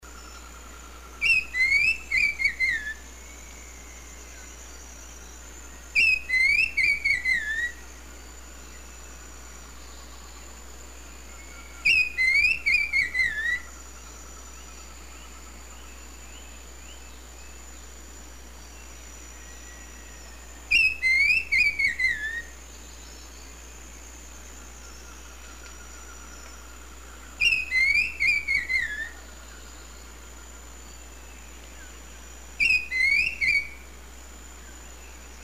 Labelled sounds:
Slate-colored Grosbeak (Saltator grossus)
- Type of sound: song
- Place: RNA El Paujil, Serrania de las Quinchas, Santander, Colombia
- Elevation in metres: 300
- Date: 2005-02-17 6:43